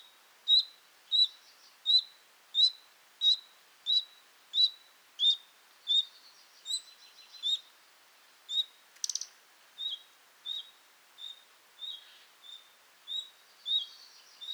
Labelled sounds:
Red-breasted Flycatcher (Ficedula parva)
- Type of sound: call